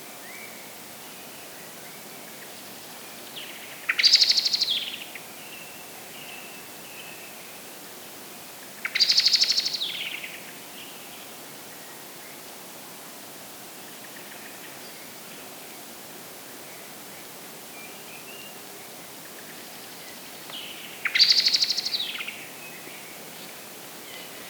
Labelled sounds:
Common Blackbird (Turdus merula)
- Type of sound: call